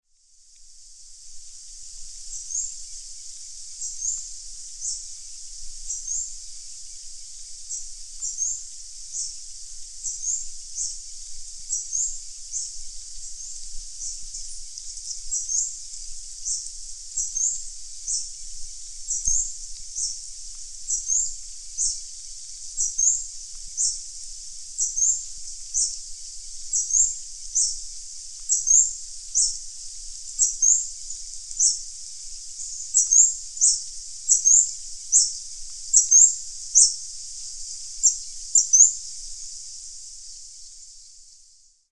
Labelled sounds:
Scale-throated Hermit (Phaethornis eurynome)
- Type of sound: song
- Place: Yacutinga Lodge, Andresito, Misiones, Argentina
- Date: 2005-08-14